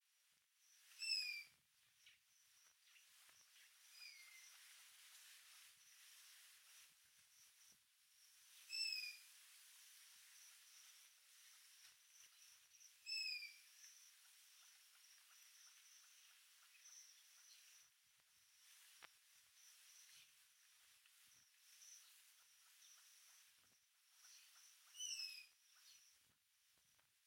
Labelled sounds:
African Grey Hornbill (Lophoceros nasutus)
- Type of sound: call
- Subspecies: nasutus
- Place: Simal, Fatick, Senegal
- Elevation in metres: 10
- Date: 2015-05-02 07:00